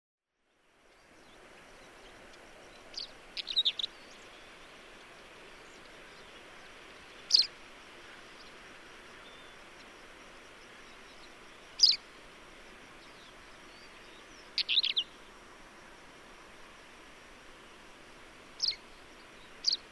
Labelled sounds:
Pied Wheatear (Oenanthe pleschanka)
- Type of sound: song and call
- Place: Kurty, Kazakhstan
- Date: 2023-05-24 11:15